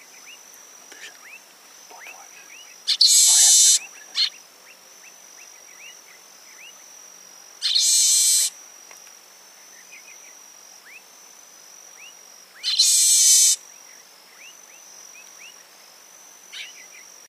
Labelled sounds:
Red-breasted Blackbird (Leistes militaris)
- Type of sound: song